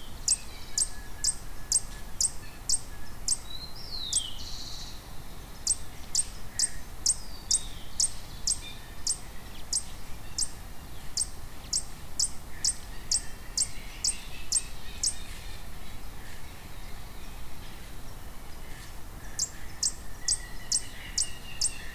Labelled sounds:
Sparkling Violetear (Colibri coruscans)
- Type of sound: song